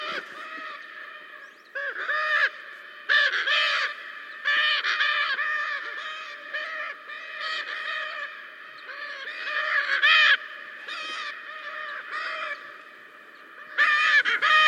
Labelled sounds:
Lear's Macaw (Anodorhynchus leari)
- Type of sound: call
- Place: Raso da Catarina Ecological Station, Jeremoabo, Bahia., Brazil
- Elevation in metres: 480
- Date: 2017-03-14 07:30